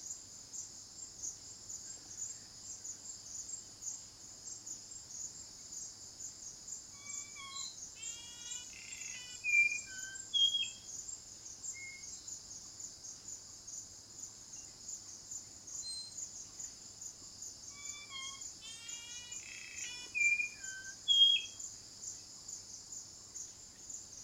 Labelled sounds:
Dark-backed Weaver (Ploceus bicolor)
- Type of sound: song